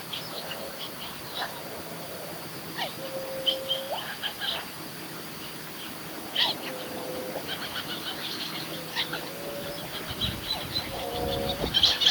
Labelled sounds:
Galapagos Petrel (Pterodroma phaeopygia)